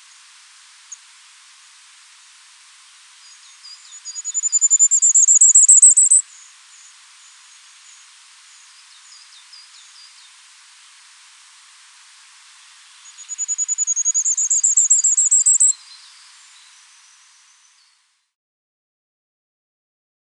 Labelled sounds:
Common Firecrest (Regulus ignicapilla)
- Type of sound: song